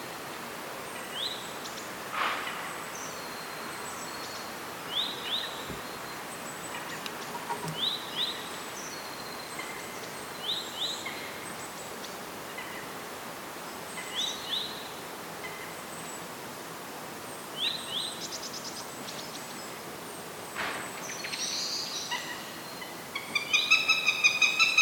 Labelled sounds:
Northern Goshawk (Accipiter gentilis)